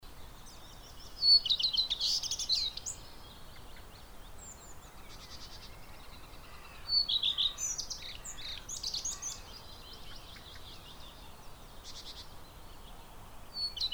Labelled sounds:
Common Redstart (Phoenicurus phoenicurus)
- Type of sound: song
- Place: Ganzenhoek, Meijendel, Zuid-Holland, Netherlands
- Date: 2010-04-16 8:35